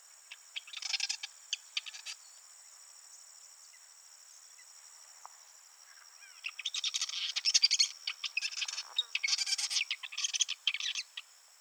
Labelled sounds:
Marsh Wren (Cistothorus palustris)
- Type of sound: subsong